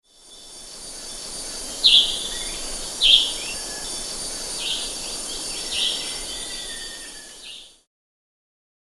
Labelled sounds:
Yellow-bellied Bulbul (Alophoixus phaeocephalus)
- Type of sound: call
- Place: SAFE project, Sabah, Borneo, Malaysia
- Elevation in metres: 400